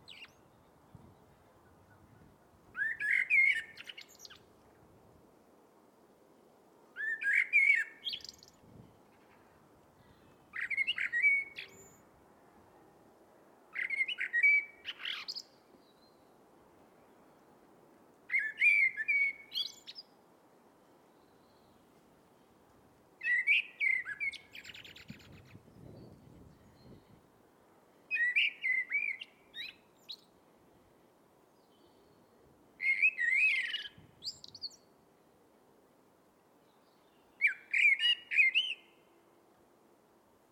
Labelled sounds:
Common Blackbird (Turdus merula)
- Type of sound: song